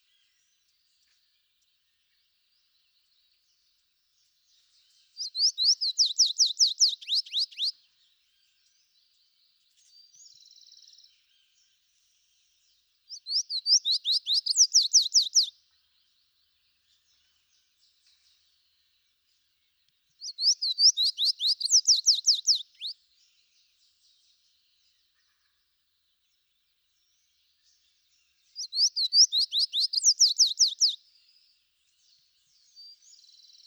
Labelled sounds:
Cinnamon-rumped Seedeater (Sporophila torqueola)
- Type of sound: song